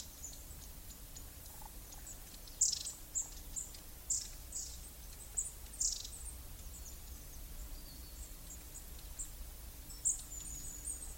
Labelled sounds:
Long-tailed Tit (Aegithalos caudatus)
- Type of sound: flight call